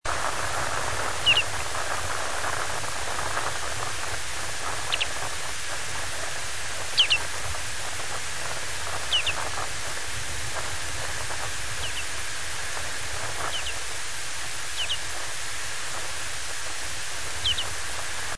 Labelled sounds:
Short-billed Dowitcher (Limnodromus griseus)
- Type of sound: call
- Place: Icapuí, Ceará State, Brazil
- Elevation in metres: 0
- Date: 2006-09-09 12:00